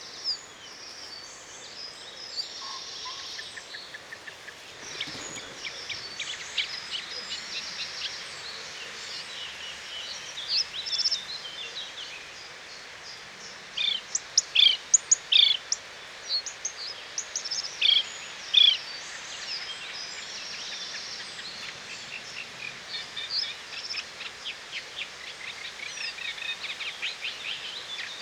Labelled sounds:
Marsh Warbler (Acrocephalus palustris)
- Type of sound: song